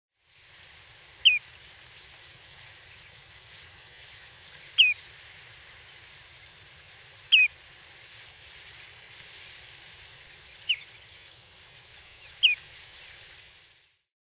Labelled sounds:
Lesser Yellowlegs (Tringa flavipes)
- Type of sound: call
- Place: Biolab Road, Canaveral National Seashore, Brevard County, Florida, United States
- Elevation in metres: 0
- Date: 2013-07-16 09:23